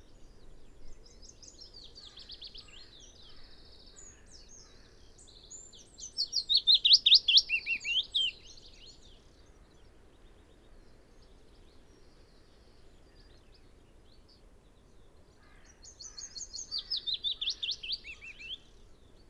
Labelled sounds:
Willow Warbler (Phylloscopus trochilus)
- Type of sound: song